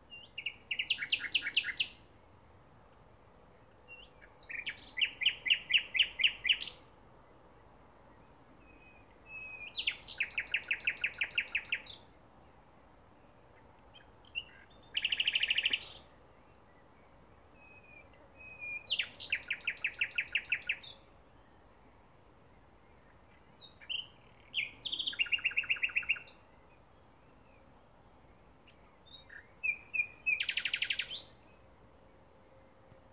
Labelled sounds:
Common Nightingale (Luscinia megarhynchos)
- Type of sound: song